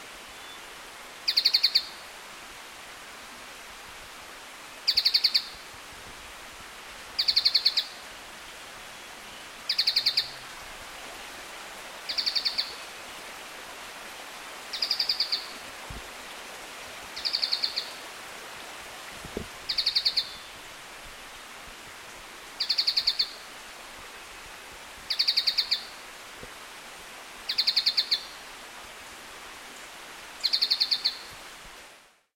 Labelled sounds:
Silvery-fronted Tapaculo (Scytalopus argentifrons)
- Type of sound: call